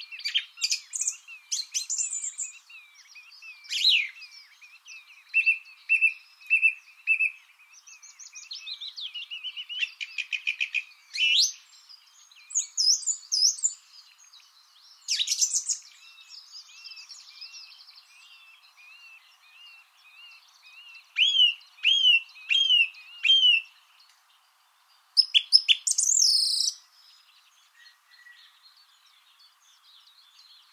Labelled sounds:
Song Thrush (Turdus philomelos)
- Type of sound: song